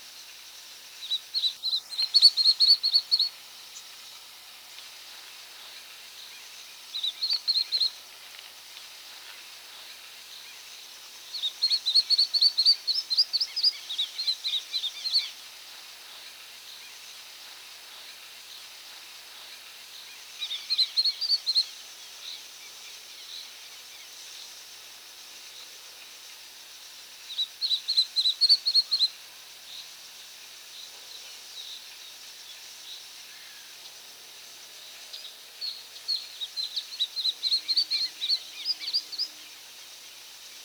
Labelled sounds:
Masked Gnatcatcher (Polioptila dumicola)
- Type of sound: subsong
- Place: Reserva Ecológica Costanera Sur, Capital Federal, Buenos Aires, Argentina
- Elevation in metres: 10
- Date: 1995-01-02 8:50